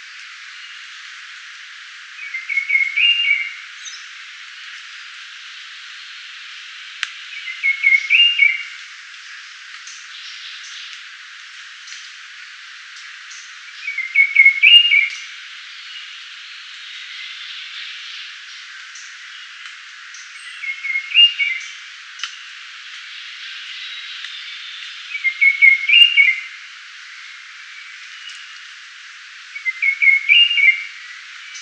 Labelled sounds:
Dapple-throat (Arcanator orostruthus)
- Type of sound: song